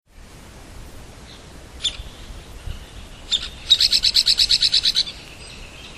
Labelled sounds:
White-spotted Woodpecker (Veniliornis spilogaster)
- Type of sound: song
- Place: Banhado do Maçarico region, Rio Grande, Rio Grande do Sul, Brazil
- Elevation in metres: 9
- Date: 2011-07-08 17:00
- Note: In eucalyptus grove; after playback